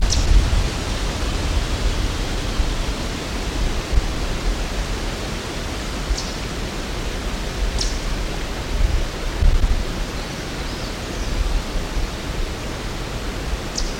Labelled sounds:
Paddyfield Pipit (Anthus rufulus)
- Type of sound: call
- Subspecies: medius
- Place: Timor Barat, Gunung Mutis, Indonesia
- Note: Previously published on AVoCet as AV4825. Certainty: 100%. ID determined by: not specifically indicated; recordist normally sees birds recorded and indicates if any question. GPS: GoogleEarth. Habitat: this is a kind of open parkland. Recorded 21-22 Apr 1999